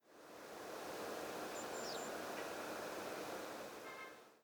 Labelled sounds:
Common Firecrest (Regulus ignicapilla)
- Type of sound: nocturnal flight call
- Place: Tarnos, Landes, Nouvelle-Aquitaine, France
- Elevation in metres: 40
- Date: 2020-09-23 05:59